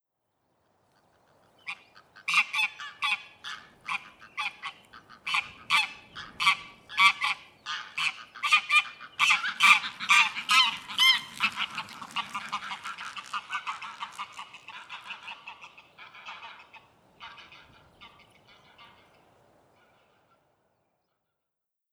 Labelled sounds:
Greylag Goose (Anser anser)
- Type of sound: flight call
- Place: Skärjavan, Rönnholm, Nordmaling Municipality, Västerbottens län, Sweden
- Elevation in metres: 10
- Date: 2021-05-12 06:00